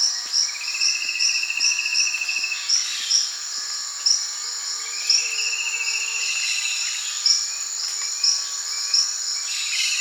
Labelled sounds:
Trilling Gnatwren (Ramphocaenus melanurus)
- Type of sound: song